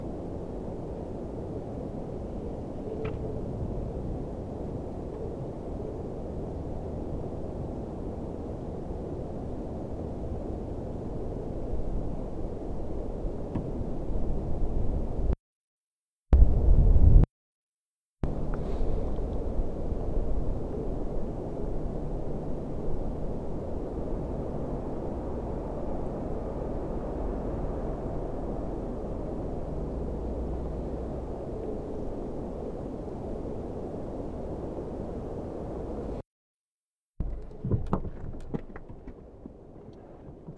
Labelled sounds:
Ural Owl (Strix uralensis)
- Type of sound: song
- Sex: female
- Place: Gävle, Gästrikland, Sweden
- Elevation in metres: 70
- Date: 2020-03-14 20:35
- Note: Kind of dove/owl like. Dove 2,5 hours after sunset isn't likely. *(manually measured)